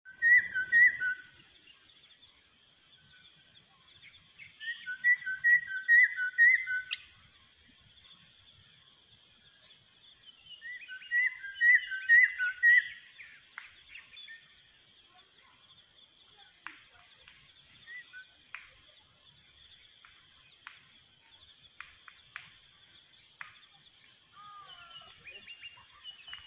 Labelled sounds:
Rüppell's Robin-Chat (Cossypha semirufa)
- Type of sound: imitation, song
- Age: adult
- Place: Mandegee farm, oloitoktok, Kenya
- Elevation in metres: 1500
- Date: 2020-10-27 18:12